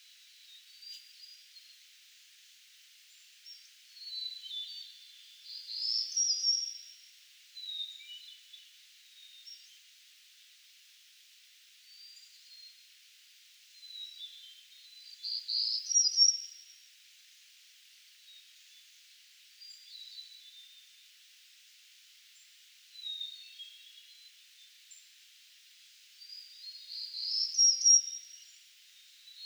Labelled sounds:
Townsend's Warbler (Setophaga townsendi)
- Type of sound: song